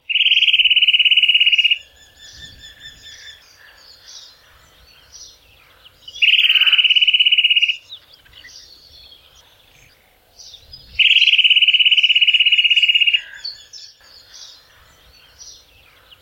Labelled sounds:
Eurasian Nuthatch (Sitta europaea)
- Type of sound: call
- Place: Penijõe, Lihula Parish, Lääne maakond, Estonia
- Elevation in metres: 0
- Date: 2008-05-05 07:00